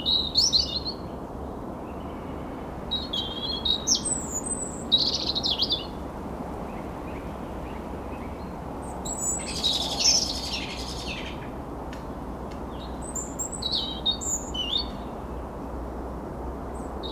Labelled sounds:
European Robin (Erithacus rubecula)
- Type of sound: song